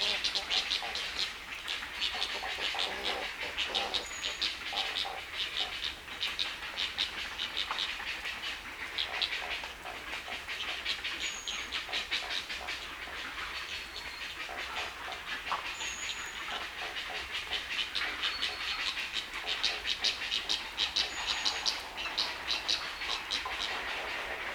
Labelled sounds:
Grey Heron (Ardea cinerea)